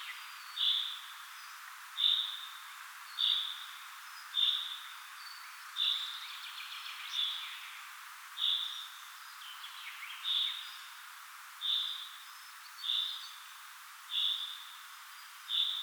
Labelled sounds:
Common Chaffinch (Fringilla coelebs)